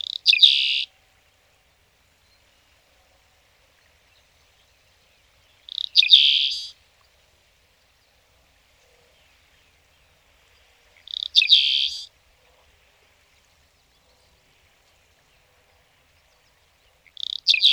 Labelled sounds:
Seaside Sparrow (Ammospiza maritima)
- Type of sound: song